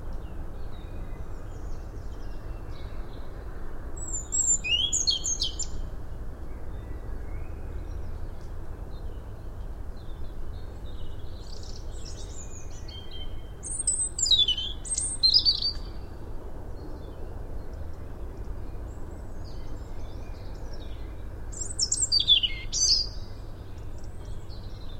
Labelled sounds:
European Robin (Erithacus rubecula)
- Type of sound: song